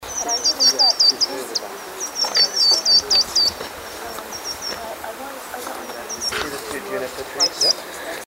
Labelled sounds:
White-browed Fulvetta (Fulvetta vinipectus)
- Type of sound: call
- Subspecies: chumbiensis
- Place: Chele La, Haa, Bhutan
- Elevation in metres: 3800
- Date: 2012-11-04 09:30
- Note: Several birds moving through low brush next to the road